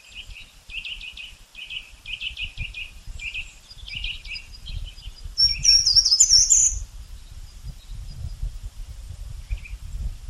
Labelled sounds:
Short-toed Treecreeper (Certhia brachydactyla)
- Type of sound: song